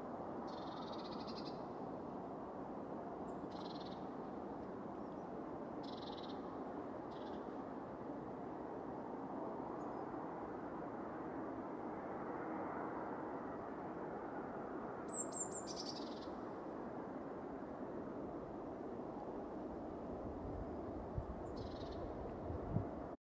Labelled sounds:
Great Tit (Parus major)
- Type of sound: call